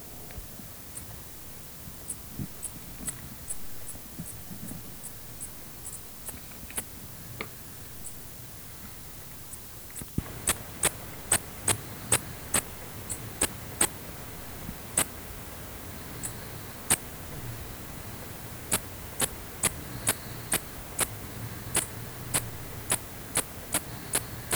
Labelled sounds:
Eupholidoptera tucherti
- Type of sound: calling song
- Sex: male
- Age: adult
- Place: Mugla, unterhalb Bayir(koy) (ca. 17 km sw Marmaris) (28° 8' E, 36° 43' N), coll. K.-G. Heller, location: loc_HEL00009, Turkey
- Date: 2000-06-12
- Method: studio recording
- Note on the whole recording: original filename: EUTU0002.wav